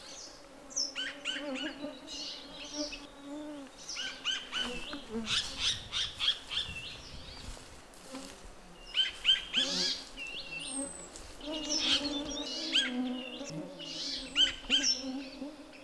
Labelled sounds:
Siberian Jay (Perisoreus infaustus)
- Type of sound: call
- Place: Inari, Pohjois-Lappi, Lapland, Finland
- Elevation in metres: 280
- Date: 2014-07-06 05:00
- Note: shortened intervals between vocalizations